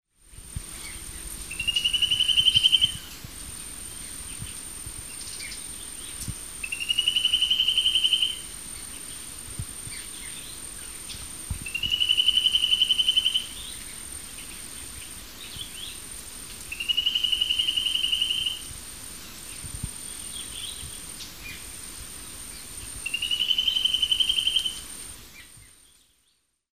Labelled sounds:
Trilling Gnatwren (Ramphocaenus melanurus)
- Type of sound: song
- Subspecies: amazonum
- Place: Cristalino Jungle Lodge, Mato Grosso, Brazil
- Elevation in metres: 260
- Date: 2006-06-10
- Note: Subspecies assumed based on location